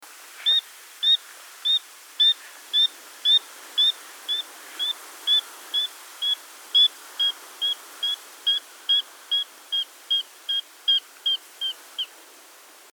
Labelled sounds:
Madagascar Flufftail (Sarothrura insularis)
- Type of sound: song
- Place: Bemenavika, Madagascar
- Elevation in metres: 1700
- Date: 2019-08-14